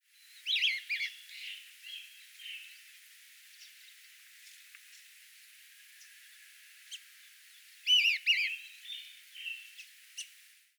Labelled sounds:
Chilean Elaenia (Elaenia chilensis)
- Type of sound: song
- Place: Cementerio Aculeo, Maipo, Región Metropolitana, Chile
- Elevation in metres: 380
- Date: 2016-12-16 14:30